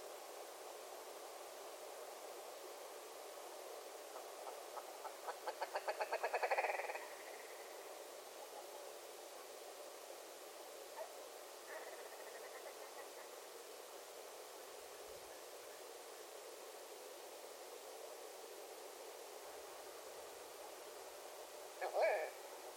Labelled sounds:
Willow Ptarmigan (Lagopus lagopus)